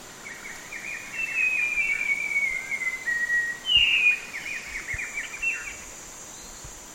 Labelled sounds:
Yellowish Bulbul (Hypsipetes everetti)
- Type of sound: song
- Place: Paranas, Samar, Eastern Visayas, Philippines
- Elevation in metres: 140
- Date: 2016-03-21 12:14